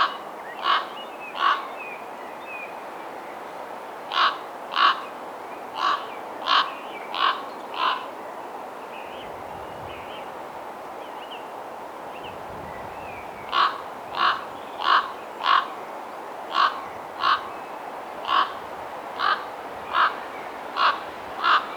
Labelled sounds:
Northern Raven (Corvus corax)
- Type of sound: call